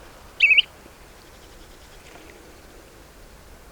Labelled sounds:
Common Ringed Plover (Charadrius hiaticula)
- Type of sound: flight call
- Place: Nordfriesland (near Sankt Peter-Ording), Schleswig-Holstein, Germany
- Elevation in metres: 0
- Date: 2023-08-23 21:00